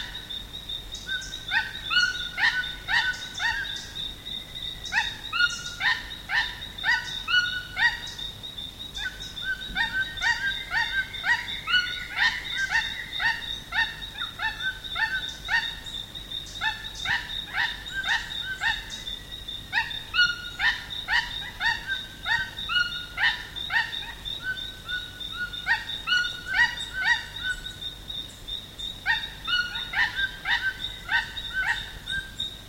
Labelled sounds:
White-throated Toucan (Ramphastos tucanus)
- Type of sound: song